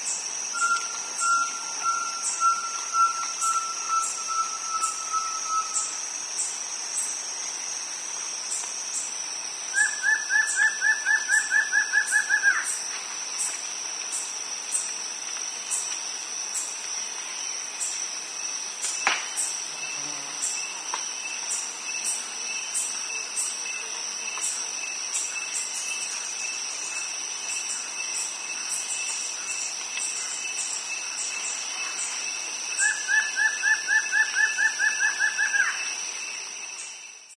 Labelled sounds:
Plain-winged Antshrike (Thamnophilus schistaceus)
- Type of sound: song